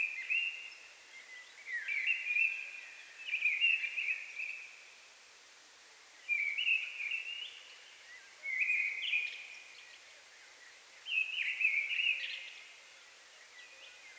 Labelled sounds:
Mistle Thrush (Turdus viscivorus)
- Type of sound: song